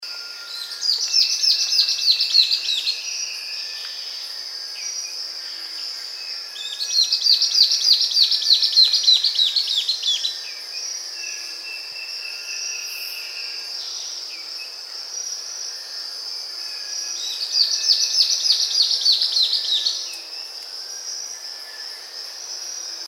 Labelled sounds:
Spot-backed Antbird (Hylophylax naevius)
- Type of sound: song
- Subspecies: ochraceus
- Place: Serra dos Carajás, PA, Brazil
- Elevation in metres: 380
- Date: 2006-01-22 07:30